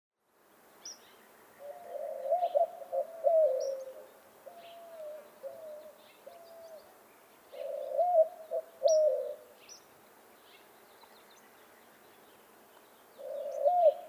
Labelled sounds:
White-winged Dove (Zenaida asiatica)
- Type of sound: song
- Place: Post Rd Park, Marathon, Brewster County, Texas, United States
- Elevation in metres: 1200
- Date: 2012-04-05 13:37